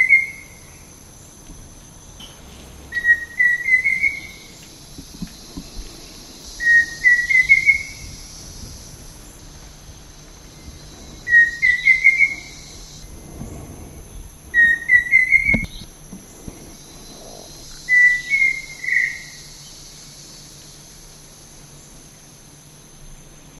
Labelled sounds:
Pheasant Cuckoo (Dromococcyx phasianellus)
- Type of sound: song